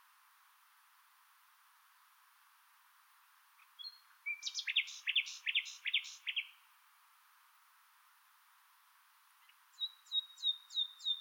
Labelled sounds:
Common Nightingale (Luscinia megarhynchos)
- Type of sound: song